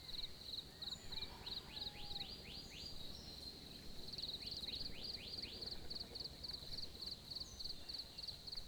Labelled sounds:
Black-naped Monarch (Hypothymis azurea)
- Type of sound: song
- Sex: male
- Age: adult
- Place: Protection forest, first point count on forest edge, Laos university demostration forest, Vientiane Prefecture, Laos
- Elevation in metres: 240
- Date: 2018-11-05 07:30
- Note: The same male as XC560430. Some minutes later